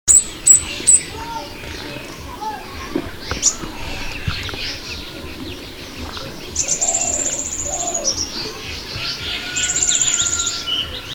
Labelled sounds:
Black-throated Sunbird (Aethopyga saturata)
- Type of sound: call
- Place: sattal uttrakhand, India
- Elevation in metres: 1300
- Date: 2012-05-17